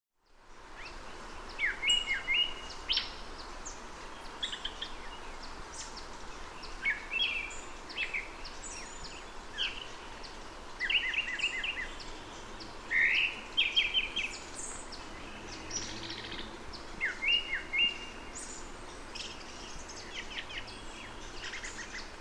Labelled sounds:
Black Thrush (Turdus infuscatus)
- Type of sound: song
- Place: Unión Reforma, San Marcos, Guatemala
- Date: 2024-02-13 17:00